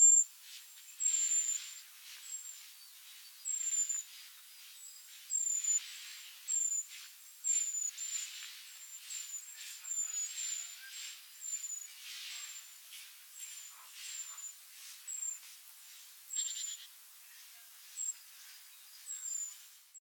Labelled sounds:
Bar-tailed Treecreeper (Certhia himalayana)
- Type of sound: call
- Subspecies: taeniura
- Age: adult
- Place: Zeravshon Nature Reserve, Jomboy District, Samarkand Province, Uzbekistan
- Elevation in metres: 750
- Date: 2024-02-11 10:30